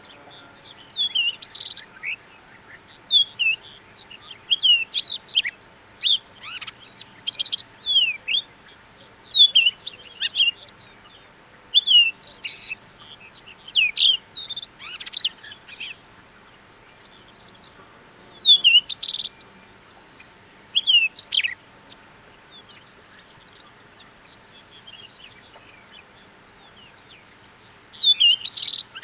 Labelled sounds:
Rufous-tailed Scrub Robin (Cercotrichas galactotes)
- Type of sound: song